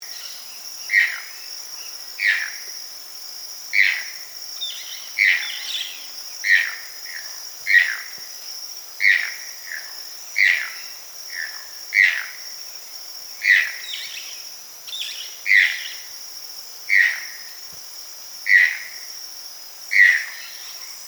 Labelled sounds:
Channel-billed Toucan (Ramphastos vitellinus)
- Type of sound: call
- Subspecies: ariel
- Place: Reserva Ecológica de Guapi Açu (REGUA), RJ, Brazil
- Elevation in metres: 30
- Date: 2017-09-29 15:30
- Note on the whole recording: 2 birds about 80ft away, calling from early successional forest near wetland